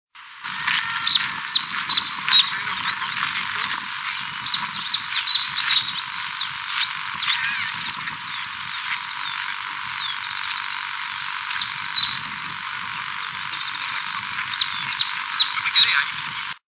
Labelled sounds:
Freckle-breasted Thornbird (Phacellodomus striaticollis)
- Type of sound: song
- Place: Reserva Ecologica Costanera Sur, Buenos Aires, Argentina
- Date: 2004-11-21